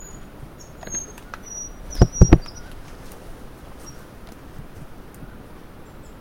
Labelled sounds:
Bluish Flowerpiercer (Diglossa caerulescens)
- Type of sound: song
- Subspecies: media
- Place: Reserva Tapichalaca, Sendero Jocotoco (stakeout), Zamora Chinchipe, Ecuador
- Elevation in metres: 2600
- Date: 2020-02-05 09:53